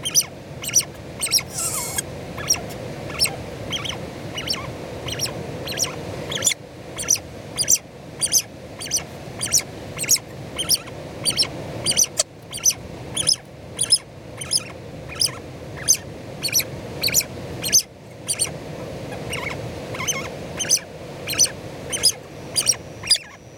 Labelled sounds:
Wedge-tailed Shearwater (Ardenna pacifica)
- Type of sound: begging call